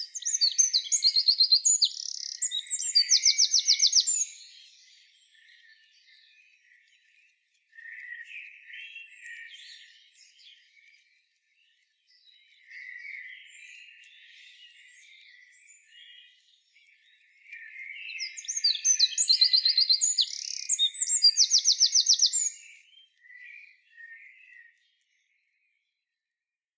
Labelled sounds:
Eurasian Wren (Troglodytes troglodytes)
- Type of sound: song